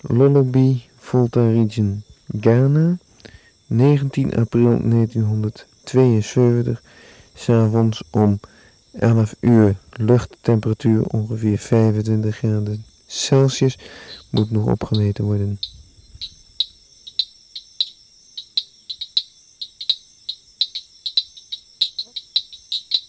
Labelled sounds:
Hyperolius baumanni